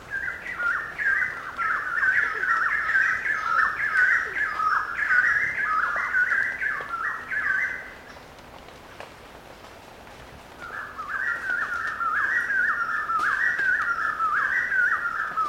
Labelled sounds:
Chestnut Wood Quail (Odontophorus hyperythrus)
- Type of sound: song